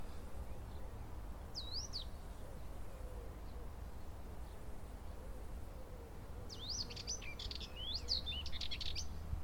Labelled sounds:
Sardinian Warbler (Curruca melanocephala)
- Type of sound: song
- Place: Tarragonès (near Cambrils), Tarragona, Catalunya, Spain
- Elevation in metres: 30
- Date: 2020-05-21 08:00